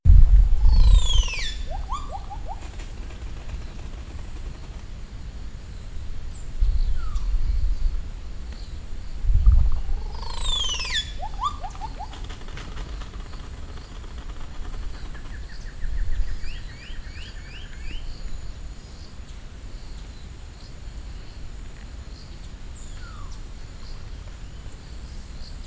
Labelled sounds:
Crested Oropendola (Psarocolius decumanus)
- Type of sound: song
- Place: Las Lajas, Chiriqui, Panama
- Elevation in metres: 20
- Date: 2017-05-01 16:48
- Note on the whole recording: Sang and wing-flutter displayed at 0:00, 0:09, 0:37, 1:02; single notes at 0:06, 0:22. Barred Antshrike at 0:14, 0:55. Masked Tityra at 0:56